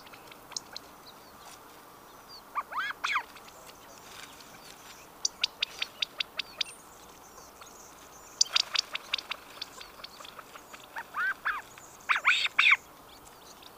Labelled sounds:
California Quail (Callipepla californica)